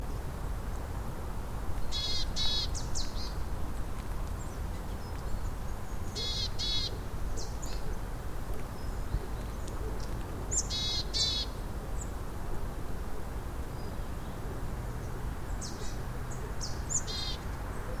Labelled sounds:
Willow Tit (Poecile montanus)
- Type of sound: call
- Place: Viersen (near Brüggen), Düsseldorf, North Rhine-Westphalia, Germany
- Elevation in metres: 50
- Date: 2013-12-25 10:00